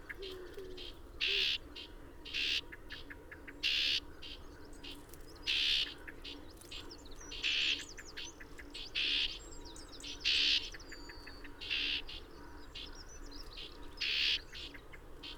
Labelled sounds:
Common Whitethroat (Curruca communis)
- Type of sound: call